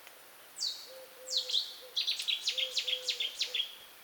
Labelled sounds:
Cetti's Warbler (Cettia cetti)
- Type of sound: song
- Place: Torrent de l'Amigó. PN Serra de MArina. Badalona, Barcelona, Catalunya, Spain
- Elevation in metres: 200
- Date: 2018-06-02 07:30